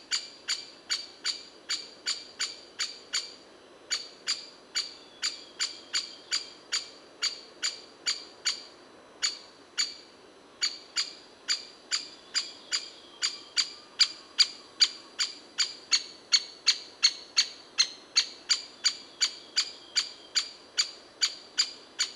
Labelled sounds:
Great Spotted Woodpecker (Dendrocopos major)
- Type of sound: alarm call